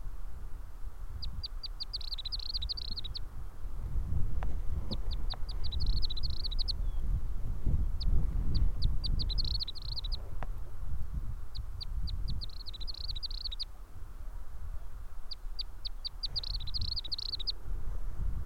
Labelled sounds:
Buff-winged Cinclodes (Cinclodes fuscus)
- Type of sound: song